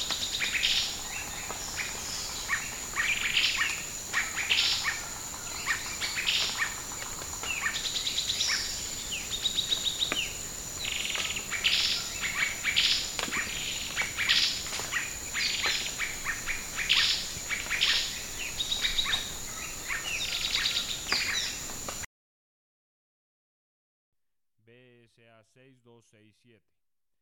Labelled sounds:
Cinereous Antshrike (Thamnomanes caesius)